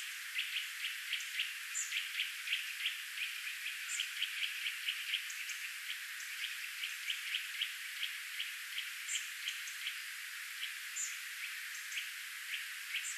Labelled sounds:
Hawfinch (Coccothraustes coccothraustes)
- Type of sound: call